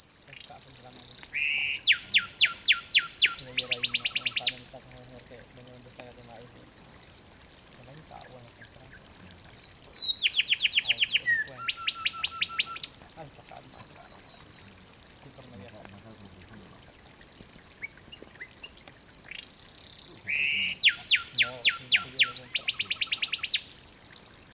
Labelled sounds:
Banded Wren (Thryophilus pleurostictus)
- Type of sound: call
- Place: El Tiñidero, El Paraiso, Honduras
- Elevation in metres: 750
- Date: 2013-07-07 09:00